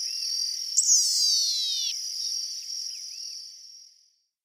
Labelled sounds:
Yellowish Pipit (Anthus lutescens)
- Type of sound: song
- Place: 'Snipe Spot', Cachoeiras de Macacu, RJ, Brazil
- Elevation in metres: 30
- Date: 2015-08-30 17:50